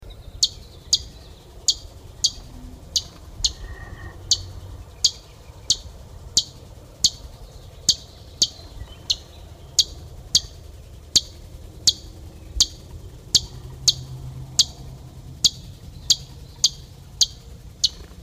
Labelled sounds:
Common Yellowthroat (Geothlypis trichas)
- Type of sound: alarm call, call
- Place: Harmony (near Ashville), Chautauqua County, New York, United States
- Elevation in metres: 438
- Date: 2014-06-21 08:00
- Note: I reduced noise, but did not shorten the intervals between notes. I was near the nest and left the area after capturing the call note. I was on an old railroad right-of-way that is now a maintained walking trail. On both sides of the trail is a low-shrub bog